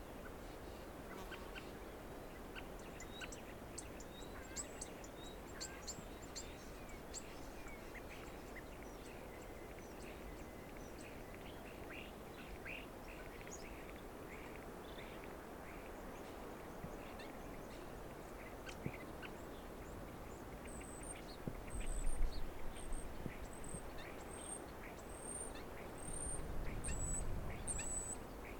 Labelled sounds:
Common Starling (Sturnus vulgaris)